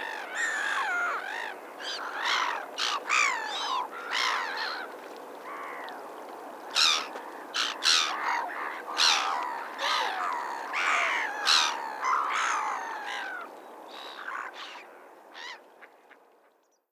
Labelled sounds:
Black-headed Gull (Chroicocephalus ridibundus)